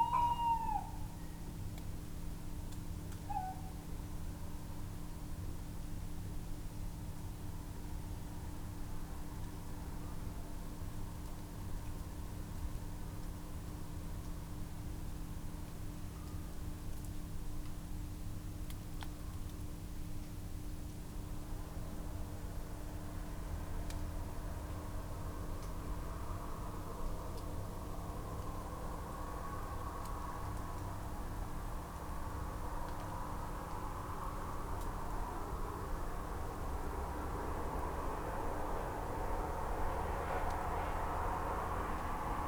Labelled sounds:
Tawny Owl (Strix aluco)
- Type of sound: call